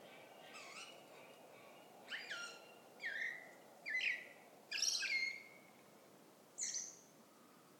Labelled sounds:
Song Thrush (Turdus philomelos)
- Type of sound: aberrant, flight call, imitation
- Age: adult
- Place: Gmina Urszulin (near Wólka Wytycka), Włodawa County, Lublin Voivodeship, Poland
- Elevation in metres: 170
- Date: 2024-03-19 18:00
- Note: uncommon call low flying bird, imitation of the Tawny Owl at the beggining